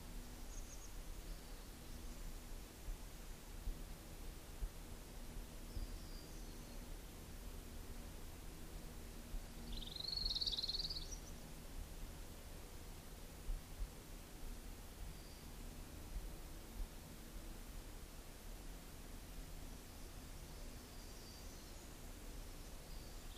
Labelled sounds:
Orange-crowned Warbler (Leiothlypis celata)
- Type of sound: song